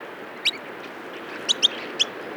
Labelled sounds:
Sanderling (Calidris alba)
- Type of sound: call
- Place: Boulmer, Northumberland, England, United Kingdom
- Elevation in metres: 0
- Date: 2022-02-09 11:00
- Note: calls from feeding birds